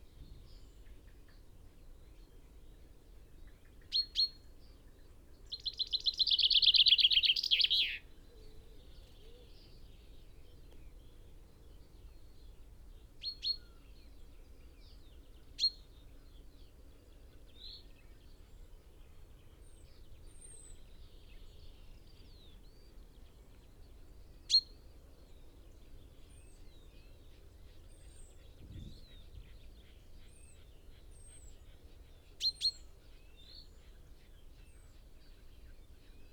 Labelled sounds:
Common Chaffinch (Fringilla coelebs)